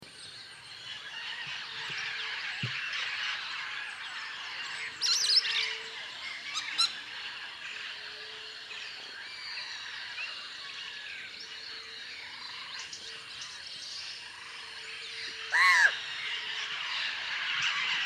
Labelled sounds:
White-fronted Amazon (Amazona albifrons)
- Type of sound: call
- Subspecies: saltuensis
- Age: adult
- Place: Arroyo Mentidero y Rio Cuchujaqui, Sonora, Mexico
- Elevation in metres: 200
- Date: 2019-07-28 05:23
- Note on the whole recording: roost, perhaps totaling close to 100 birds, distant, breaking up at dawn, with smaller groups moving around over an extended period; interval shortened at 3:10 for 11 in flight then two in flight; at 3:53 as four flew by to join more; at 4:10, with two to six at a time going by, more in the background; and 6:10 for flocks of five, seven, and five; and after 7:08, two pairs in flight